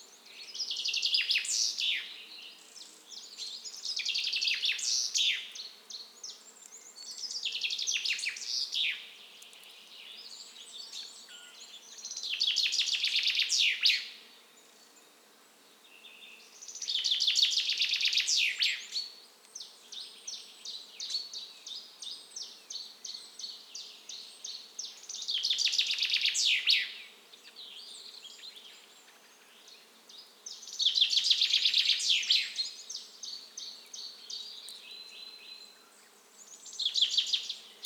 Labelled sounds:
Common Chaffinch (Fringilla coelebs)
- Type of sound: song